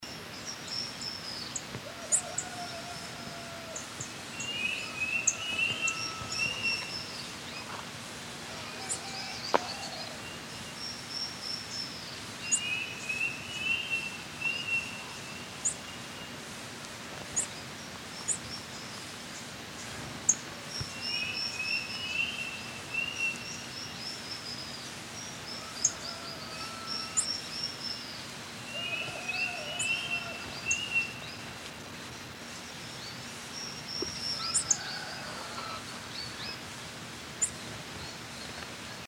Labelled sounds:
Rufous-chested Tanager (Thlypopsis ornata)
- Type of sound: contact notes
- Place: Azuay: upper Yunguilla Valley, Ecuador
- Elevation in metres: 1650
- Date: 1998-11-24